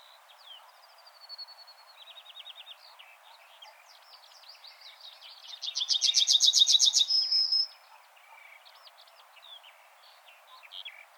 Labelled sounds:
Yellowhammer (Emberiza citrinella)
- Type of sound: song